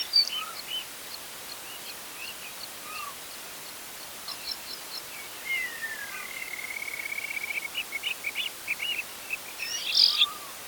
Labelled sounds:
Common Starling (Sturnus vulgaris)
- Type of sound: song, subsong
- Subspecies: vulgaris
- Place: Tarbert, Isle of Harris, Scotland, United Kingdom
- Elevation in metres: 18
- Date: 2003-06-16 04:30
- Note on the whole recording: Edited down from original. Real sheep and real Oystercatcher (not mimicry) but Redshank appears to be mimicry by the Starling